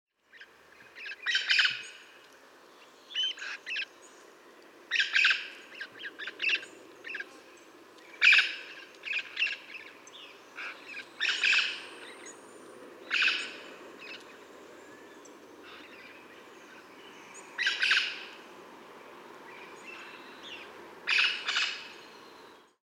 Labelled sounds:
Scaly-headed Parrot (Pionus maximiliani)
- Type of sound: call
- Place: Santa Laura pass, Salta, Argentina
- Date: 2013-10-16 08:00